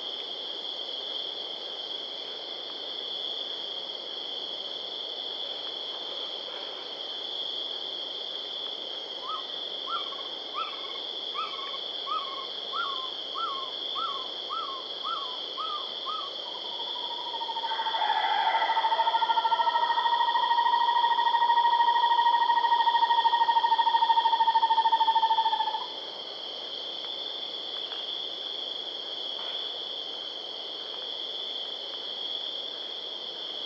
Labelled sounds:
Asian Barred Owlet (Glaucidium cuculoides)
- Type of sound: song